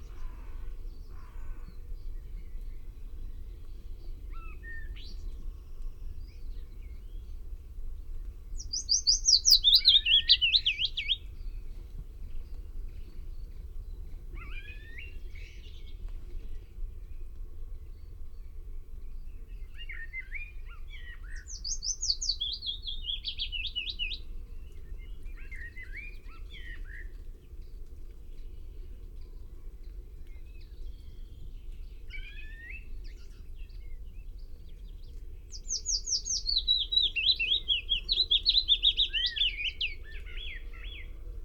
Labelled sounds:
Willow Warbler (Phylloscopus trochilus)
- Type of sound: song